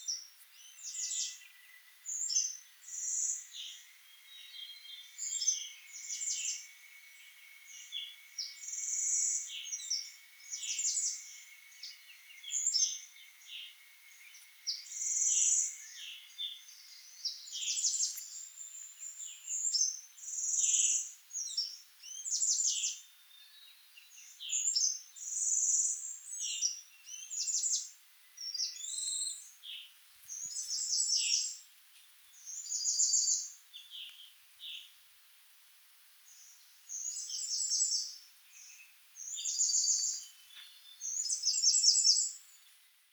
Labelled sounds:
Yellow-bellied Fantail (Chelidorhynx hypoxanthus)